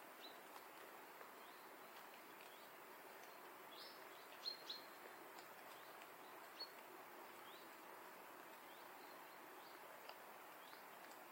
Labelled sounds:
Common Chaffinch (Fringilla coelebs)
- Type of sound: call